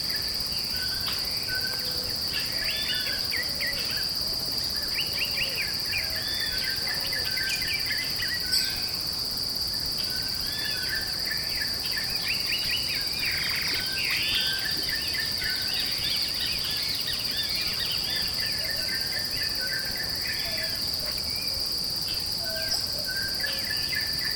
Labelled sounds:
Blue-grey Saltator (Saltator coerulescens)